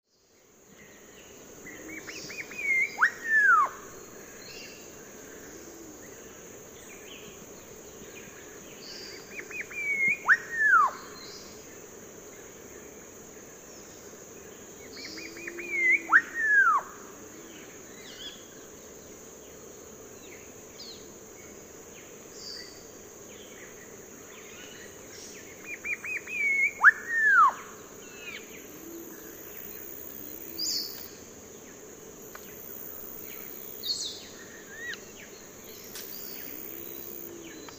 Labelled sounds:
Mao (Gymnomyza samoensis)
- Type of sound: song
- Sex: male
- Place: Upolu, Lake Lanoto'o, Western Samoa
- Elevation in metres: 650
- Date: 2012-07-06 08:27
- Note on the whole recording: same bird as XC 110444